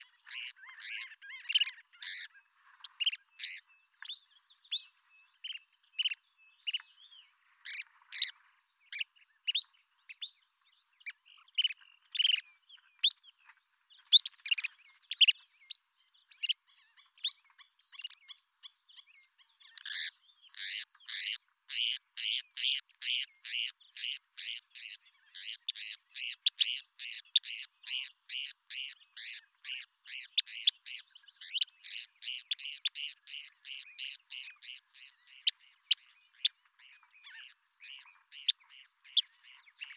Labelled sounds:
Wilson's Plover (Charadrius wilsonia)
- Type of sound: alarm call
- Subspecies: beldingi
- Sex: female, male
- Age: adult
- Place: Salina, Sinaloa, Mexico
- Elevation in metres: 0
- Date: 2020-06-19 08:00